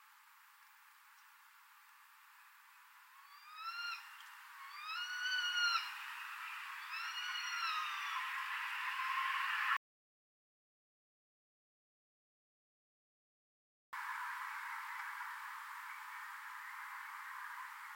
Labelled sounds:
Tawny Owl (Strix aluco)
- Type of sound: call
- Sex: female
- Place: Bobingen / Schwettinger -in Bayern, Germany
- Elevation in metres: 516
- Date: 2019-09-23